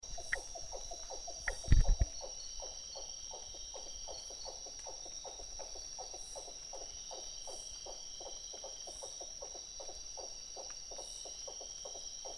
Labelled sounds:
Sumba Boobook (Ninox rudolfi)
- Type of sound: song
- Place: Lewa, Sumba, Indonesia
- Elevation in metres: 550
- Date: 2013-02-21 03:30